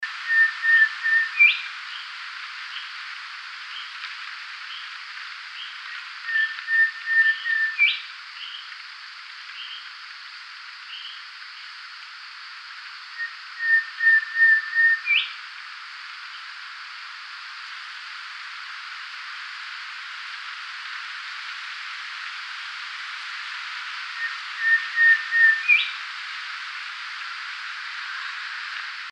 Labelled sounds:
White-vented Whistler (Pachycephala homeyeri)
- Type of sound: call
- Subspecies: major
- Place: Nug-As Forest, Alcoy, Cebu, Central Visayas, Philippines
- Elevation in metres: 750
- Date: 2020-02-29 07:24